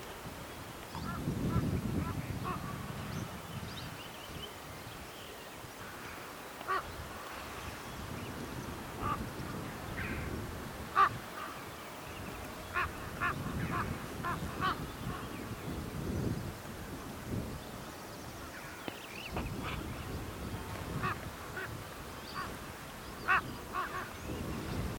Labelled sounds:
Northern Raven (Corvus corax)
- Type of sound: call